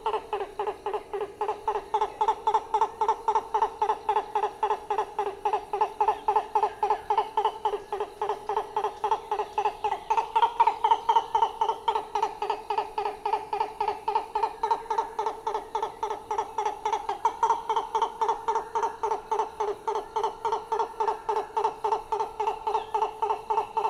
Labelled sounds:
Great Blue Turaco (Corythaeola cristata)
- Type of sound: call